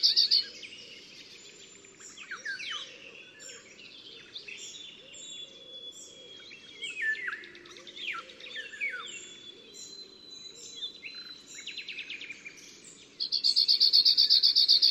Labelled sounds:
Cirl Bunting (Emberiza cirlus)
- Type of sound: song